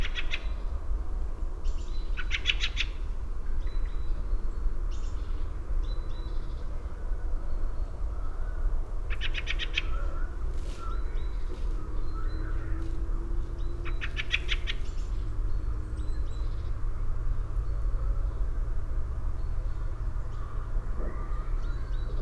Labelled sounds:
Fieldfare (Turdus pilaris)
- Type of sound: alarm call, call
- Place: Ryedale District (near West Lutton), North Yorkshire, England, United Kingdom
- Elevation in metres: 100
- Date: 2008-01-08 08:36